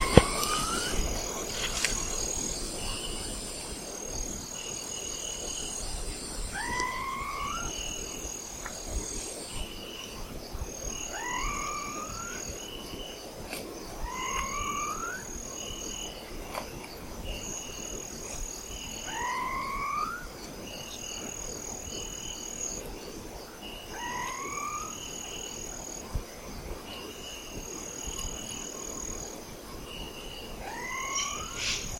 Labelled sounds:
Hodgson's Frogmouth (Batrachostomus hodgsoni)
- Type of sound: call
- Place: Below Tiwari Gaon, Mishmi Hills, Arunachal Pradesh, India
- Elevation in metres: 800
- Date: 2014-04-28 18:00